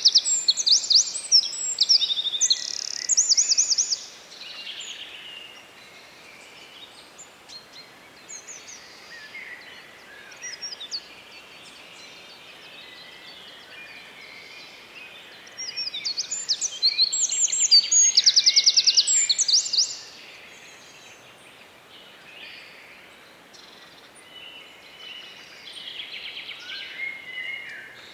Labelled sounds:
Eurasian Wren (Troglodytes troglodytes)
- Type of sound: song